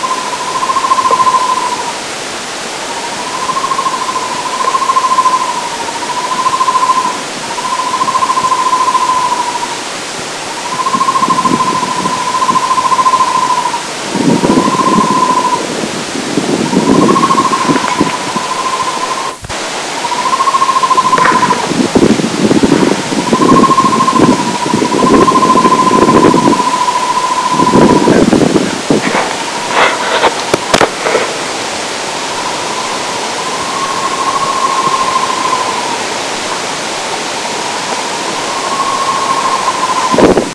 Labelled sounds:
Buff-fronted Owl (Aegolius harrisii)
- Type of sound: song